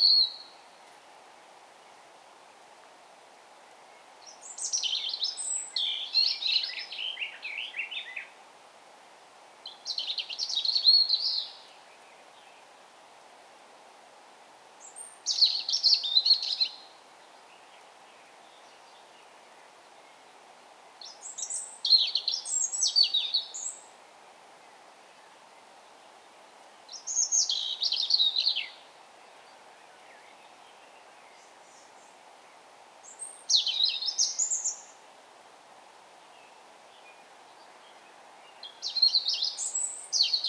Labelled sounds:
European Robin (Erithacus rubecula)
- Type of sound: song